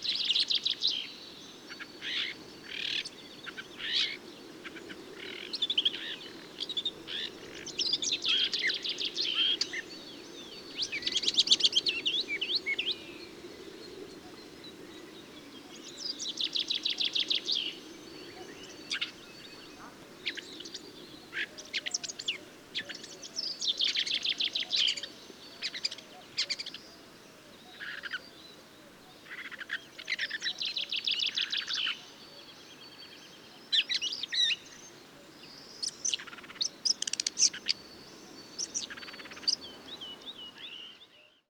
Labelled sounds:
Woodchat Shrike (Lanius senator)
- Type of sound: song